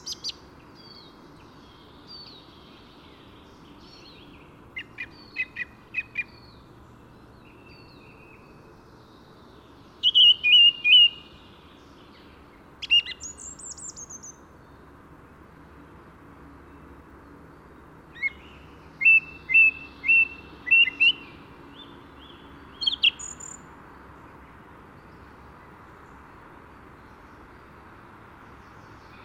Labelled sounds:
Song Thrush (Turdus philomelos)
- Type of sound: song